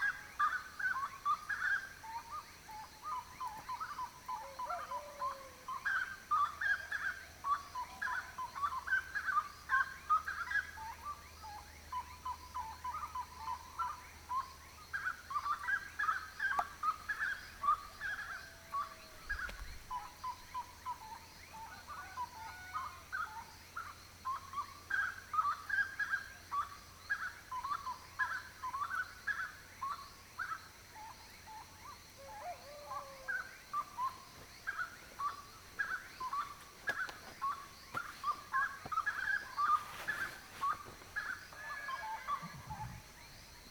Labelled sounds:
Grey-cowled Wood Rail (Aramides cajaneus)